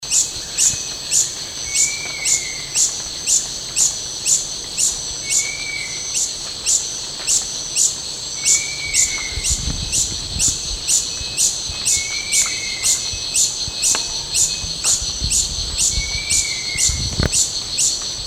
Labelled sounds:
Long-billed Hermit (Phaethornis longirostris)
- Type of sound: song
- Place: La Selva Biological Station, Sarapiqui, Heredia, Costa Rica
- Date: 2010-05-21 6:28